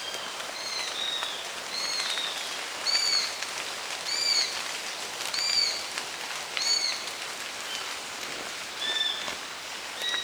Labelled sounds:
Eurasian Sparrowhawk (Accipiter nisus)